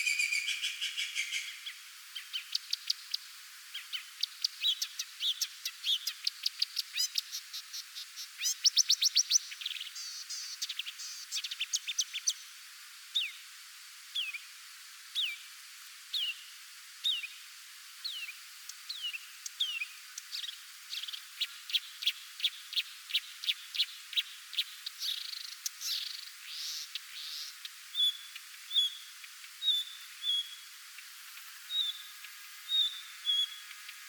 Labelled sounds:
Marsh Warbler (Acrocephalus palustris)
- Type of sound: song